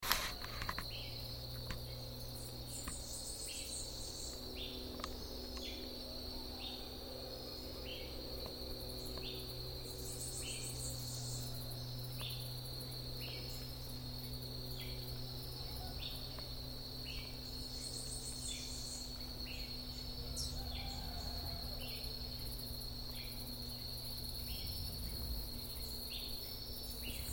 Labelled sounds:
Ruby-crowned Tanager (Tachyphonus coronatus)
- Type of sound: song
- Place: Tapiratiba, São Paulo, Brazil
- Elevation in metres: 900
- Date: 2014-01-26 06:30